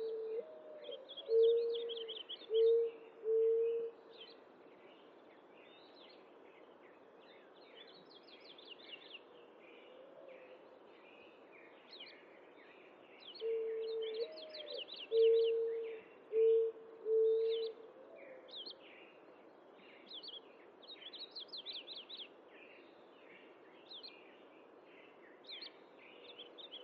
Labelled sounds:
Mourning Dove (Zenaida macroura)
- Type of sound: song